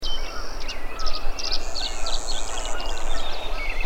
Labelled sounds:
Tree Swallow (Tachycineta bicolor)
- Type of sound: km south of Fishing Lake, SK song
- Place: Canada
- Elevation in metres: 3
- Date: 2013-05-16 08:17